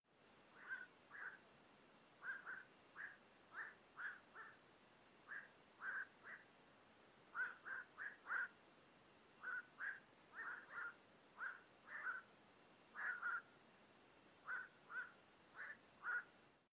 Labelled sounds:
Black-crowned Night Heron (Nycticorax nycticorax)
- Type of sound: flight call, nocturnal flight call
- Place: Saintes-Maries-de-la-Mer, Bouches-du-Rhône, Provence-Alpes-Côte d'Azur, France
- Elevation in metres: 0
- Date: 2019-08-23 04:00
- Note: NFC - ME66 has been suddently taken off the recorder by a animal, so sound is not so good